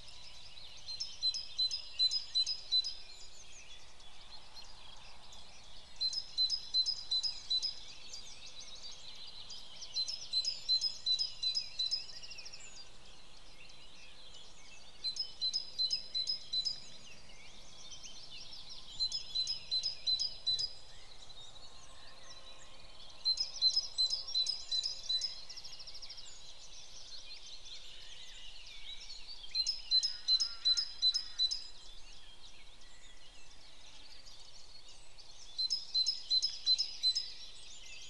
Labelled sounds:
Eurasian Blue Tit (Cyanistes caeruleus)
- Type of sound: song